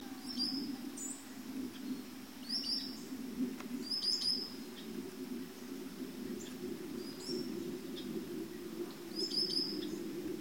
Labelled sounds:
Solitary Sandpiper (Tringa solitaria)
- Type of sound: call
- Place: Burrillville, Providence County, Rhode Island, United States
- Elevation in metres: 176
- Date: 2014-08-03 20:00
- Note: Recorded with Canon EOS Rebel T3i built-in mic. Habitat: Wooded lakeside. Two birds sitting on a rock on the shore near a small sandy area. Behavior: Calling at dusk until dark. Doing its typical bobbing behavior as well. Plumage: Adult. May have been a male-female pair, as one did seem slightly larger. Conditions: Clear skies, 75 degrees F, twilight, no wind